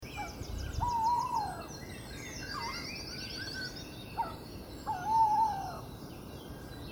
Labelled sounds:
Eurasian Jay (Garrulus glandarius)
- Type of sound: call
- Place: Queen's Wood, United Kingdom
- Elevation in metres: 80
- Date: 2013-04-25 04:30
- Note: Minicking a Tawny Owl